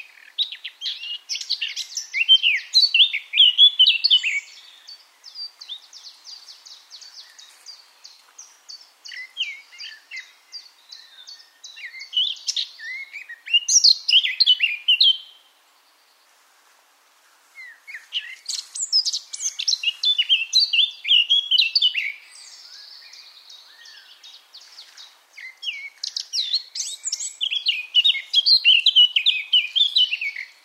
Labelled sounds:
Eurasian Blackcap (Sylvia atricapilla)
- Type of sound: song